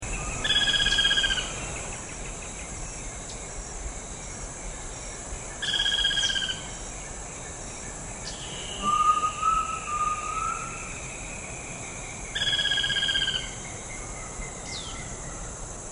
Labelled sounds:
Chestnut-crowned Foliage-gleaner (Automolus rufipileatus)
- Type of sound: song
- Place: Tuichi-Hondo, 30 km se of Chalalan; Madidi NP, La Paz, Bolivia
- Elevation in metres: 350
- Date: 2001-02-21 18:09
- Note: Not seen. On a Gynerium cane forest island in the Rio Tuichi, separated by a small river branch. The humid forest was not for another 50 metres